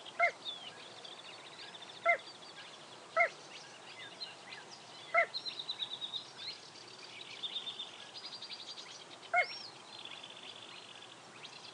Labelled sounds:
Little Crake (Zapornia parva)
- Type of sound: song